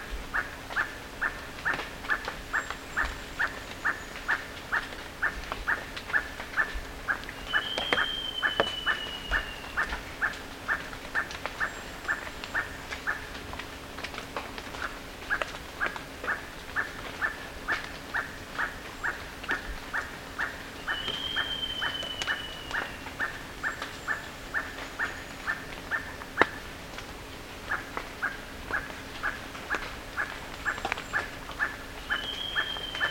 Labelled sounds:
White-throated Toucanet (Aulacorhynchus albivitta)
- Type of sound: song